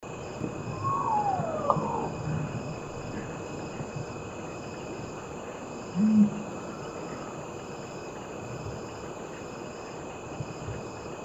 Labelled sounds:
Pel's Fishing Owl (Scotopelia peli)
- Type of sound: song
- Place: Kasanka National Park, Northern Province, Zambia
- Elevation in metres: 1200
- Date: 2021-12-16